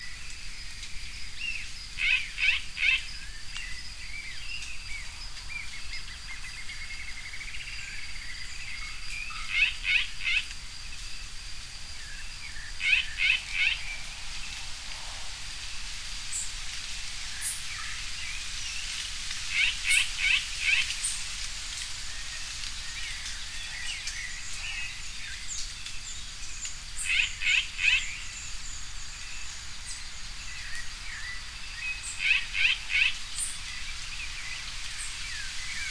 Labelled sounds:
Pale-bellied Tyrant-Manakin (Neopelma pallescens)
- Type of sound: song
- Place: Chapada de Araripe, Ceará, Brazil
- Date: 2004-01-29 08:30
- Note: ID certainty 100%. (Archiv. tape 304 side A track 18 seq. A)